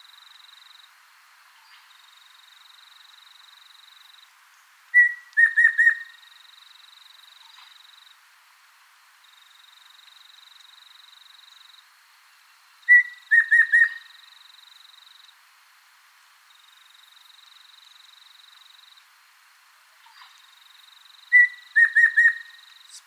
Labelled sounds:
Bay Antpitta (Grallaria capitalis)
- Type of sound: song